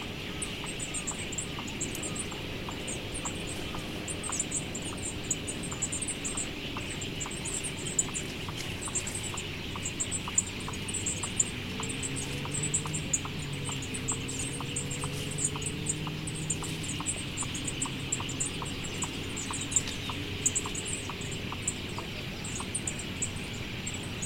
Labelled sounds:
Black-faced Bunting (Emberiza spodocephala)
- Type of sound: call